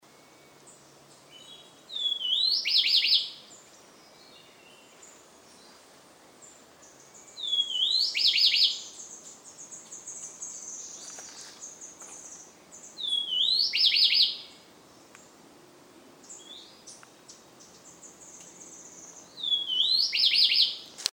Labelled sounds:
Rufous-breasted Wren (Pheugopedius rutilus)
- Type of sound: song
- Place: Pava Negra Nature Reserve - Florencia, Caquetá., Colombia
- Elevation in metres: 1400
- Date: 2021-11-05 10:30